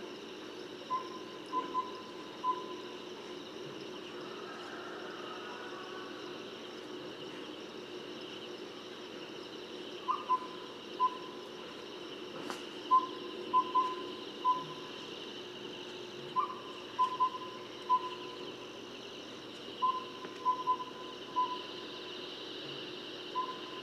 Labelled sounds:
Collared Owlet (Taenioptynx brodiei)
- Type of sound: song